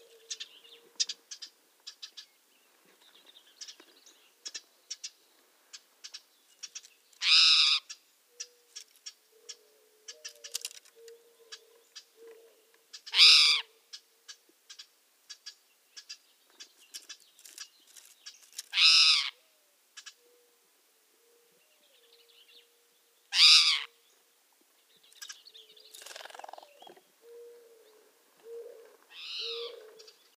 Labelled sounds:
Spotted Towhee (Pipilo maculatus)
- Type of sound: call